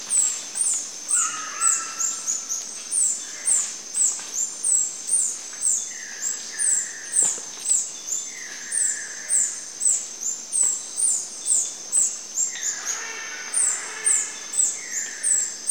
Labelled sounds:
Reddish Hermit (Phaethornis ruber)
- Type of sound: song
- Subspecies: ruber
- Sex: male
- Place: Igarapé Marmelo, Machadinho d'Oeste, Rondônia, Brazil
- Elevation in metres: 80
- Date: 2018-07-26 08:00
- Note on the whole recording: At lek in understorey of floodplain forest with many small palms